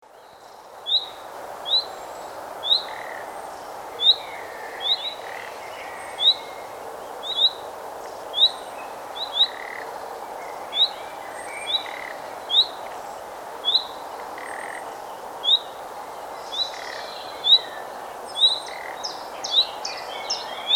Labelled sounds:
Common Nightingale (Luscinia megarhynchos)
- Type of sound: alarm call, call, song
- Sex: female, male
- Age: adult
- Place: Great Britain (near Defford), Worcestershire, England, United Kingdom
- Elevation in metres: 10
- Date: 2021-05-01 06:30
- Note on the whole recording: Not modified or filtered. Two Nightingales clearly seen either side of a scrub encroached footpath. Bird (A) (which i presumed to be a female due to it not responding with song to the male opposite ) on the left hand side gave the soft whistle hweet type call at the beginning of the recording from a tangle of brier that was overhanging the f/p from a height of approx 24cm . Bird (B) a male was opposite a few meters away in a elder bush at a height of approx 1.5m responded with a kerrr call before commencing song. Also present was a male Blackcap which was below the male nightingale in the elder and gave alarm calls and brief song. Common Chiffchaff was also present singing